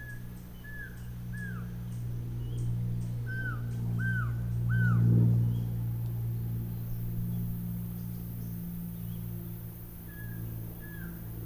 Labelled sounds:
Black-throated Trogon (Trogon rufus)
- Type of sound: song